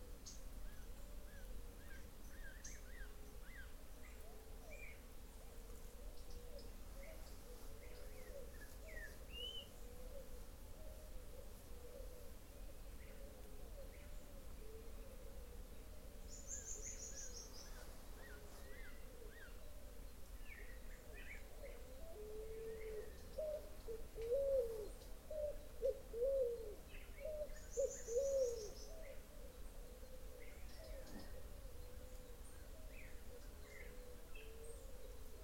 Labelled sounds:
Picazuro Pigeon (Patagioenas picazuro)
- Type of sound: song